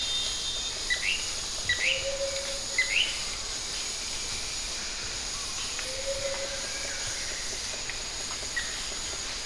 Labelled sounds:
Snow-capped Manakin (Lepidothrix nattereri)
- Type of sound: call
- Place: Rio Cristalino Jungle Lodge, Mato Grosso, Brazil
- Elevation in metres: 200
- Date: 2005-07-21 11:00
- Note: ID certainty 100%. (Archiv. tape 372 side B track 1 seq. A)